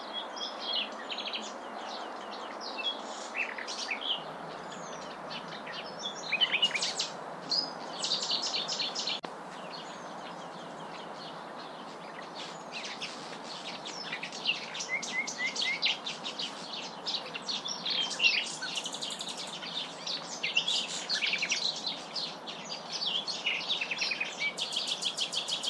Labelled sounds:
Common Nightingale (Luscinia megarhynchos)